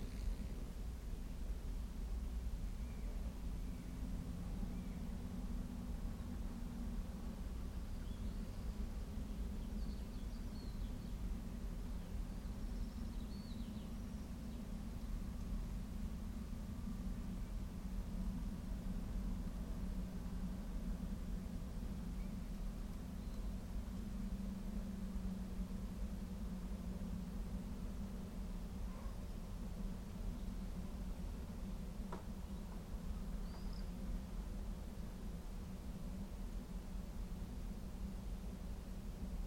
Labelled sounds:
Common Swift (Apus apus)
- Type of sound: song